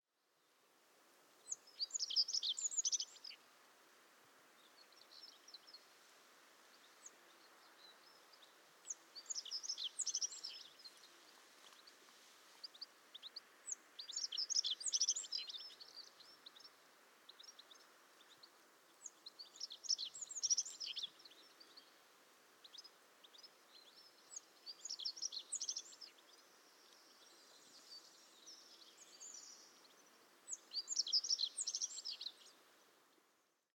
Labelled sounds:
Rock Bunting (Emberiza cia)
- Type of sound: song
- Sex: male
- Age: adult
- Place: Baix Camp (near Nules), Tarragona, Cataluña, Spain
- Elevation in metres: 50
- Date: 2021-05-02 11:00